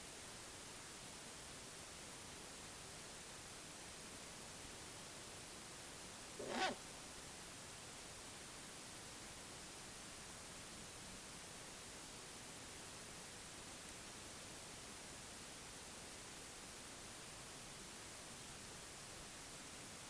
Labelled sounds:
Ural Owl (Strix uralensis)